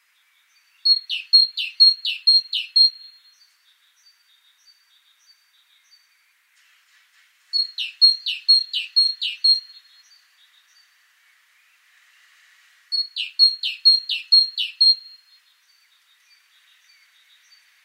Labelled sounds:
Great Tit (Parus major)
- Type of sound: song